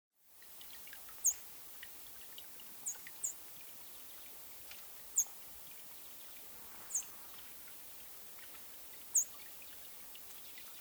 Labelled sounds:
American Tree Sparrow (Spizelloides arborea)
- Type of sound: call
- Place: Isabella Lake area, Superior National Forest, Lake County, Minnesota, United States
- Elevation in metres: 500
- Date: 2014-11-03 07:01
- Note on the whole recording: a pair were moving between the ground and some bushes, near the edge of a small gravel parking area by the river where the spent a lot of time foraging